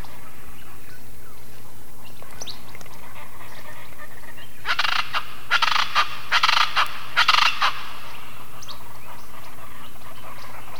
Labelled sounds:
West Mexican Chachalaca (Ortalis poliocephala)
- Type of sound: song